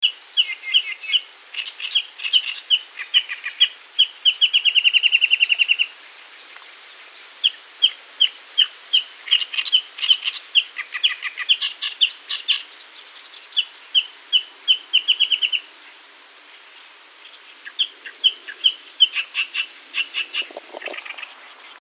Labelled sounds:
Reed Parrotbill (Calamornis heudei)
- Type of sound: song
- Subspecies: polivanovi
- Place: Cape Nanhui, China
- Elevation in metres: 0
- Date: 2019-05-15 10:30
- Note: Same as XC498846 but bird closer after playback